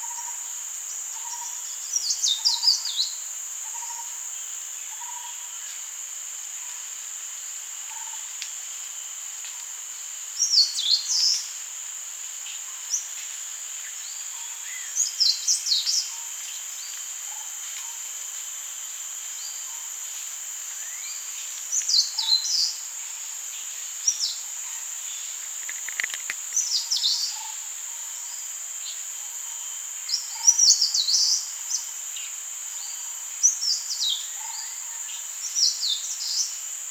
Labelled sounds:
Eastern Crowned Warbler (Phylloscopus coronatus)
- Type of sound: Song